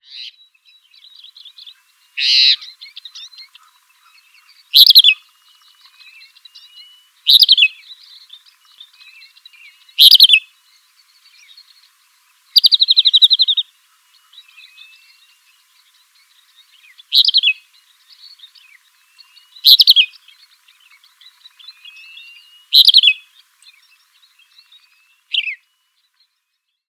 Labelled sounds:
Eastern Clapper Lark (Mirafra fasciolata)
- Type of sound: call
- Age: adult
- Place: Emthanjeni Local Municipality, Bo-Karoo, Northern Cape, South Africa
- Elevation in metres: 1300
- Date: 2020-10-16 05:00
- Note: Calling from Karoo veld. Slightly different calls